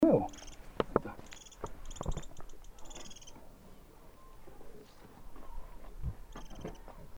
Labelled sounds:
Plain-mantled Tit-Spinetail (Leptasthenura aegithaloides)
- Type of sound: song
- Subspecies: berlepschi
- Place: Lagunillas, Ruta 7, Jujuy, Argentina
- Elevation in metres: 3500
- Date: 2012-02-13 13:00